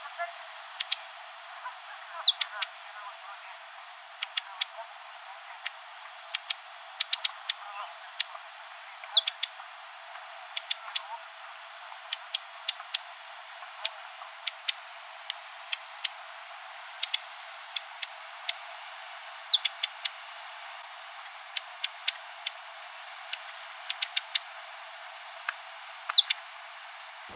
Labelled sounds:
Bluethroat (Luscinia svecica)
- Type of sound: begging call